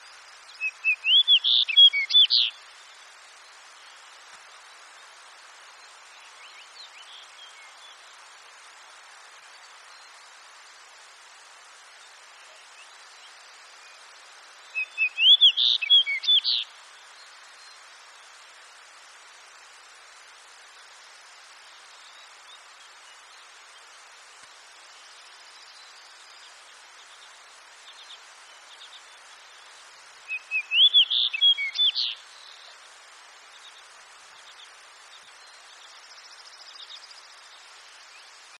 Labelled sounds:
Red Fox Sparrow (Passerella iliaca)
- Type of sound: song